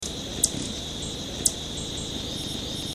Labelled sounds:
Black Jacobin (Florisuga fusca)
- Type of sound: flight call
- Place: Santa Teresa, Espirito Santo, Brazil
- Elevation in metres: 650
- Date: 2013-02-02 16:00